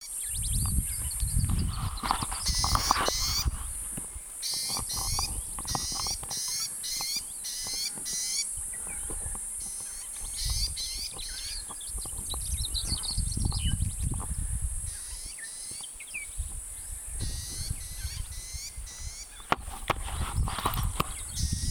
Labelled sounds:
Lazy Cisticola (Cisticola aberrans)
- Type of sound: call
- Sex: male
- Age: adult
- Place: Bo-Rhebokvlei, Haernersburg, Limpopo, South Africa
- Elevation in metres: 1600
- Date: 2021-11-30 10:00